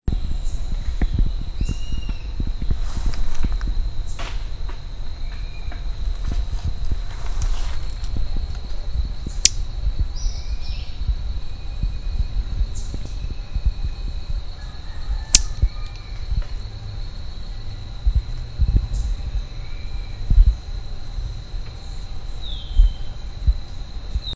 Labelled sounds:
Crowned Woodnymph (Thalurania colombica)
- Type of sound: song
- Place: Tena, Laguna de pedro palo, Cundinamarca, Colombia
- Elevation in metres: 2000
- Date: 2011-12-19 08:00